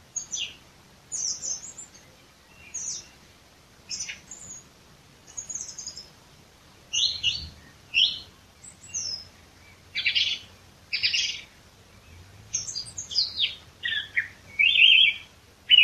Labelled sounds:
Song Thrush (Turdus philomelos)